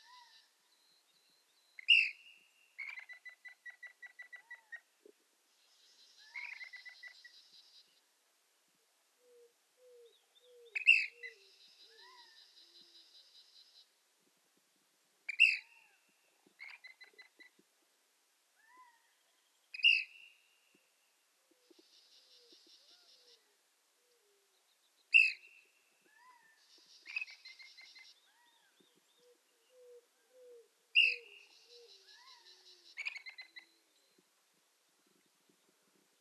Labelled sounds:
Ash-throated Flycatcher (Myiarchus cinerascens)